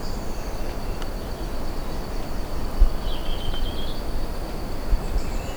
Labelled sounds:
Choco Tyrannulet (Zimmerius albigularis)
- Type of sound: dawn song
- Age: adult
- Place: Distrito Metropolitano de Quito, Pichincha, Parroquia Nanegalito, Nueva Granada, Hacienda Los Yumbos, Ecuador
- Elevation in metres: 1600
- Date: 2024-01-06 06:09